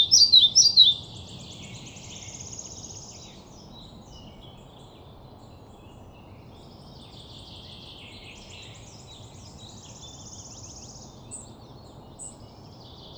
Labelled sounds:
Red-breasted Flycatcher (Ficedula parva)
- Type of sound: song